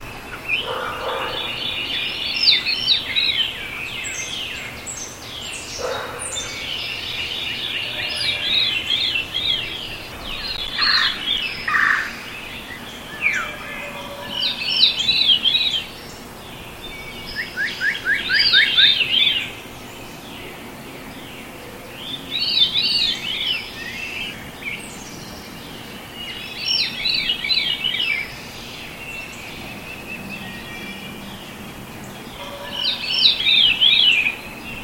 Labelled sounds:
Veery (Catharus fuscescens)
- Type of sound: call, song
- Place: Knoxville, Tennessee, United States
- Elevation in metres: 300
- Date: 2014-05-06 08:00